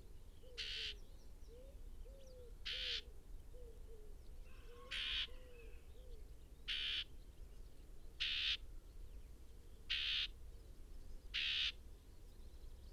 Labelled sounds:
Common Whitethroat (Curruca communis)
- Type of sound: call